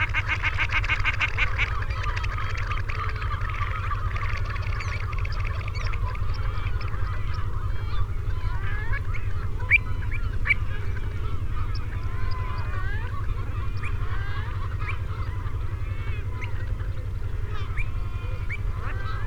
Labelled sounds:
Pied Avocet (Recurvirostra avosetta)